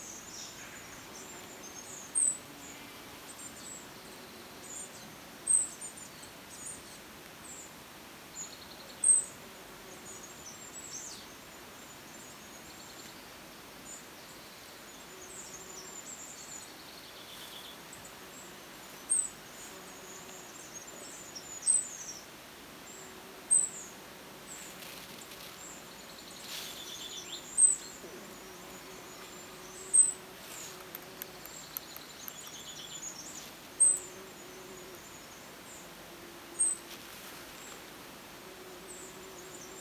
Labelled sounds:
Goldcrest (Regulus regulus)
- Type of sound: call
- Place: Ireland, Kerry, County Kerry
- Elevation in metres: 20
- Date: 2019-06-07 11:25